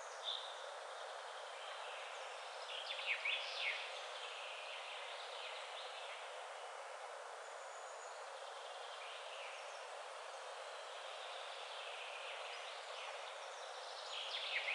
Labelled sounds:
Common Chaffinch (Fringilla coelebs)